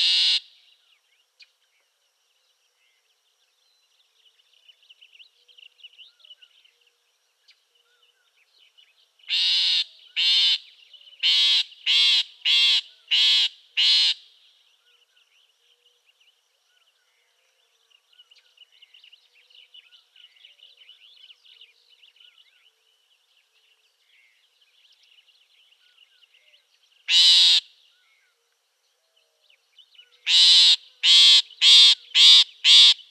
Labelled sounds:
Loggerhead Shrike (Lanius ludovicianus)
- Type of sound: dawn calling